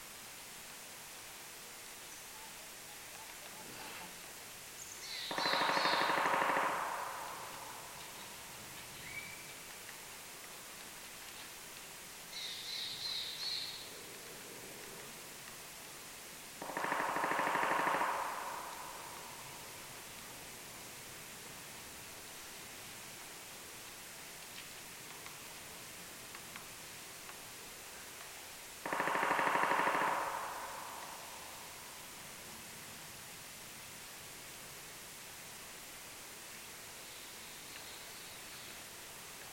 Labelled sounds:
Eurasian Three-toed Woodpecker (Picoides tridactylus)
- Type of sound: song